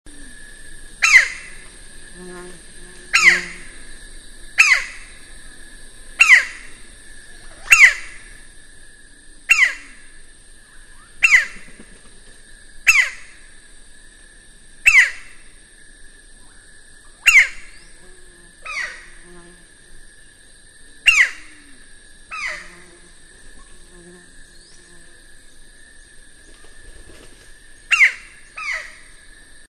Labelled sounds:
White-bellied Woodpecker (Dryocopus javensis)
- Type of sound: call
- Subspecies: javensis
- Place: Jelutung, Lingga, Riau Archipelago, Indonesia
- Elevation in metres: 10
- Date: 2001-09-02